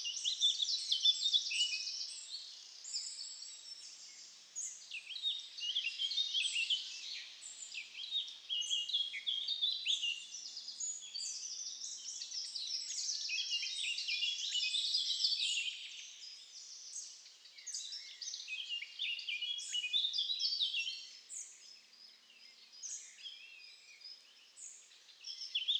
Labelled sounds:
Spotted Flycatcher (Muscicapa striata)
- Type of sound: song